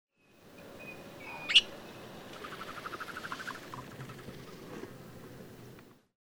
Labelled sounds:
Rüppell's Parrot (Poicephalus rueppellii)